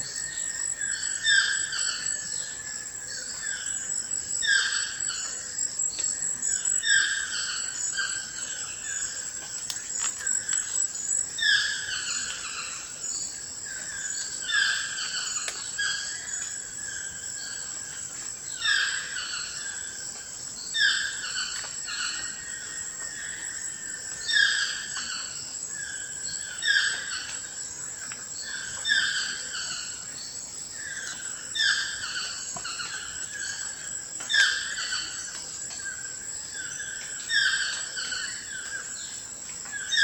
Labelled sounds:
Yellow-throated Toucan (Ramphastos ambiguus)
- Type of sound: song